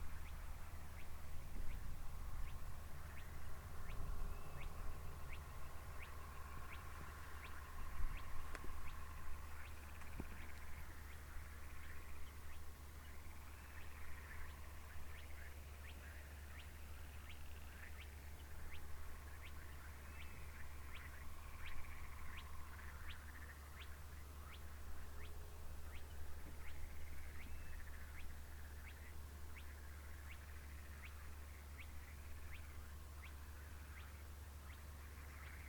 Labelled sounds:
Spotted Crake (Porzana porzana)
- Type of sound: song